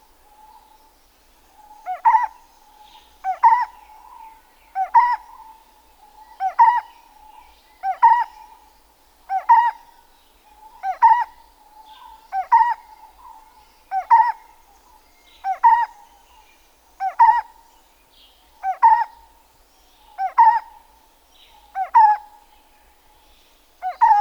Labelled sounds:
Lineated Barbet (Psilopogon lineatus)
- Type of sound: song